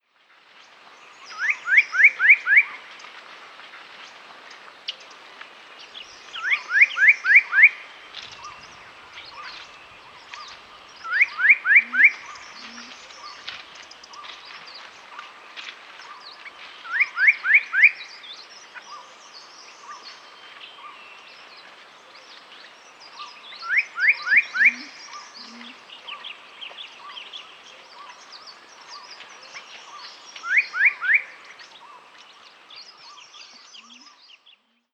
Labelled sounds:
Spot-breasted Parrotbill (Paradoxornis guttaticollis)
- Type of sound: song
- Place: Doi Lang West Slope, Doi Pha Hom Pok National Park, Fang, Chiang Mai, Thailand
- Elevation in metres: 1700
- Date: 2019-02-24 07:06